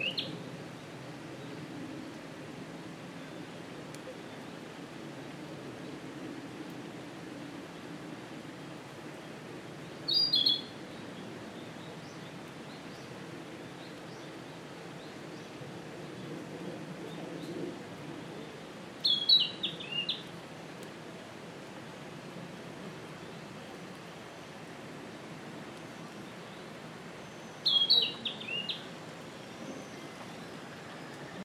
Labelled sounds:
Narcissus Flycatcher (Ficedula narcissina)
- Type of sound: song